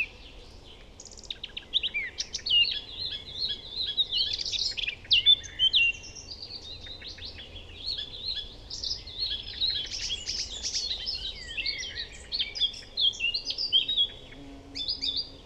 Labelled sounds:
Icterine Warbler (Hippolais icterina)
- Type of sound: song